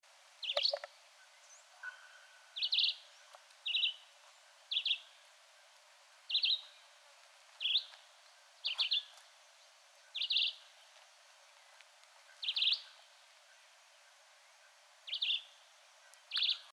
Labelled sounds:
Chivi Vireo (Vireo chivi)
- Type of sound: song
- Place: São Luiz do Paraitinga, São Paulo, Brazil
- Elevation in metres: 1000
- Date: 2011-11-13 12:30